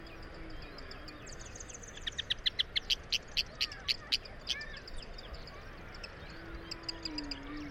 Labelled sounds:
Littoral Rock Thrush (Monticola imerina)
- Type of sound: call
- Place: Anakao area, Madagascar
- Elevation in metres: 0
- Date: 2017-11-27 16:30